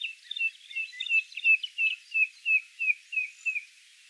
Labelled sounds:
Red-crested Korhaan (Lophotis ruficrista)
- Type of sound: call
- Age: adult
- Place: City of Matlosana, Southern DC, North West, South Africa
- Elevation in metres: 1500
- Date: 2020-01-15 07:30
- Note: Short of bird calling from ground in scattered thorn trees